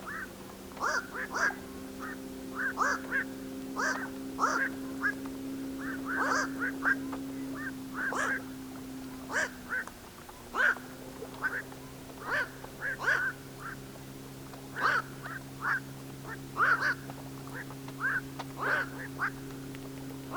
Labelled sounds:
Black-crowned Night Heron (Nycticorax nycticorax)
- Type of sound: nocturnal flight call